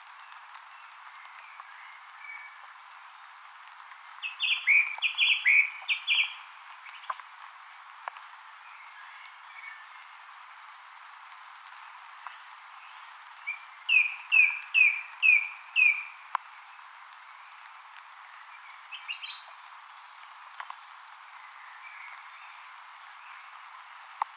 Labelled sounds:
Song Thrush (Turdus philomelos)
- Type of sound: song